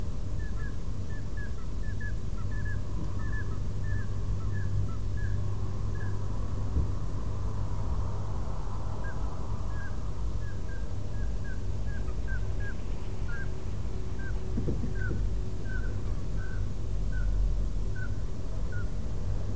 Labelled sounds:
Common Scoter (Melanitta nigra)
- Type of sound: flight call, nocturnal flight call
- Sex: female, male
- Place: Great Britain (near Hunmanby), North Yorkshire, England, United Kingdom
- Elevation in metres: 60
- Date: 2021-04-07 23:15